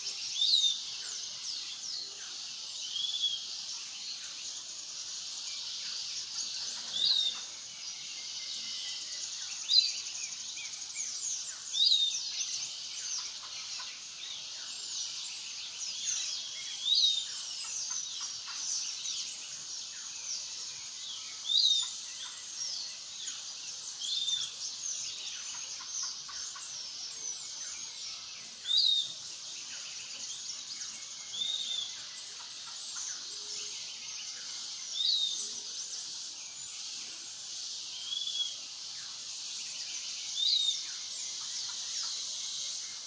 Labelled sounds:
Piratic Flycatcher (Legatus leucophaius)
- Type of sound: song